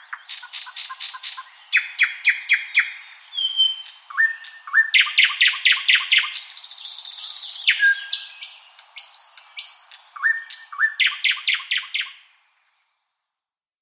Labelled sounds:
Thrush Nightingale (Luscinia luscinia)
- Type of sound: song